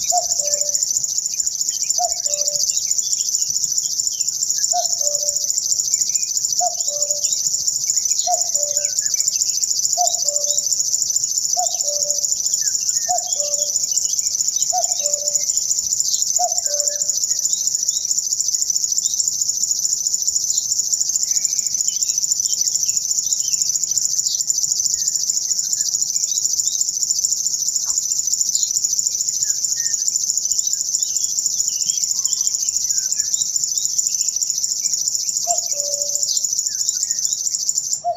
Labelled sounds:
River Warbler (Locustella fluviatilis)
- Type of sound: song